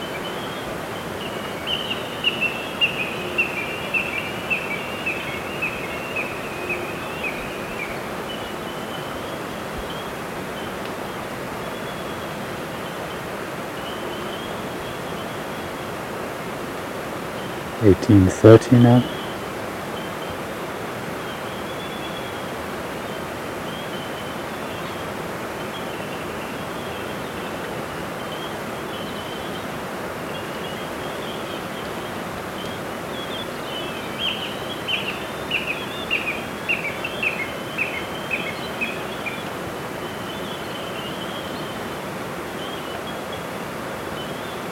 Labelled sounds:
Strong-billed Woodcreeper (Xiphocolaptes promeropirhynchus)
- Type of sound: song